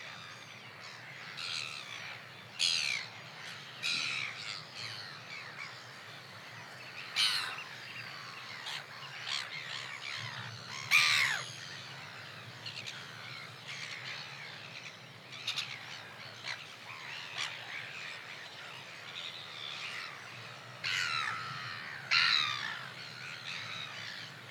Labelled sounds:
Silver Gull (Chroicocephalus novaehollandiae)
- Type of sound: call